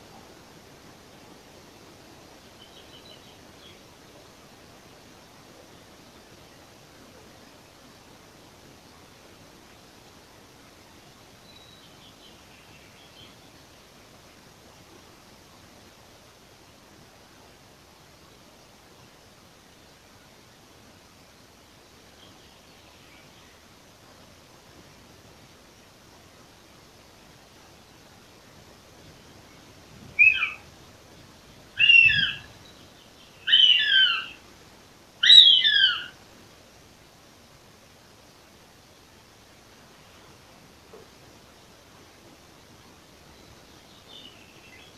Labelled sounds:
Northern Goshawk (Accipiter gentilis)
- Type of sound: begging call